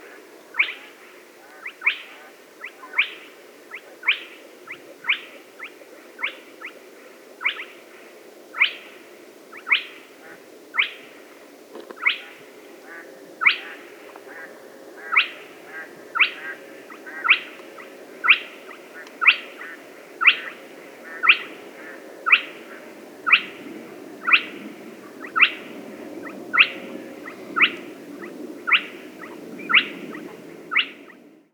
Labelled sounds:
Spotted Crake (Porzana porzana)
- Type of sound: song